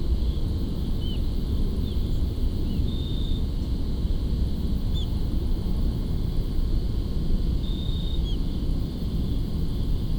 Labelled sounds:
Rose-breasted Grosbeak (Pheucticus ludovicianus)
- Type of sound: nocturnal flight call
- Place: Elkins Park, PA, United States
- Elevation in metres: 60
- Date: 2023-09-21 03:14